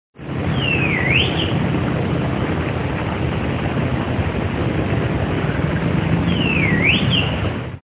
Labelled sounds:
Sunda Bush Warbler (Horornis vulcanius)
- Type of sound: song
- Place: Jogging track-Cangar, East Java, Indonesia
- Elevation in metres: 1670
- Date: 2013-08-13 09:33
- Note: so close with observer. The forest is quite pristine with dense canopy; the weather was sunny